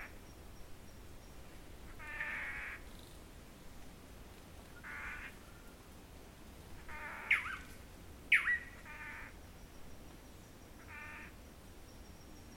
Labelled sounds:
Blue Manakin (Chiroxiphia caudata)
- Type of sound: call